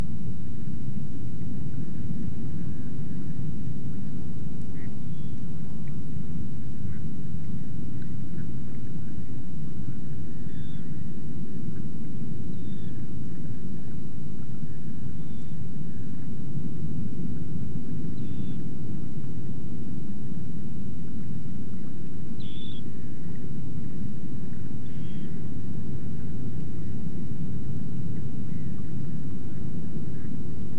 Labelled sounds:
Dunlin (Calidris alpina)
- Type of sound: nocturnal flight call
- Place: Tacumshane, Wexford, County Wexford, Ireland
- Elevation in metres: 0
- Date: 2022-03-09 5:19